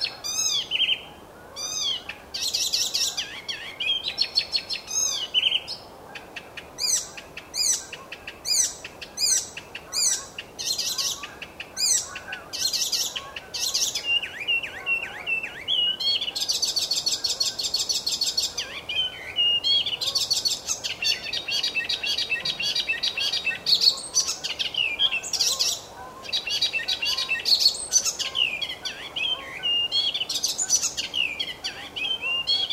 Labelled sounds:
Icterine Warbler (Hippolais icterina)
- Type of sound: song